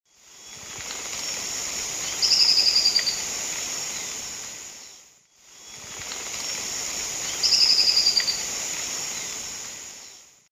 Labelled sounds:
Swallow-winged Puffbird (Chelidoptera tenebrosa)
- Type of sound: call, song
- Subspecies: tenebrosa
- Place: Pastaza: Kapawi area, left bank Río Pastaza, Ecuador
- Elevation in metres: 250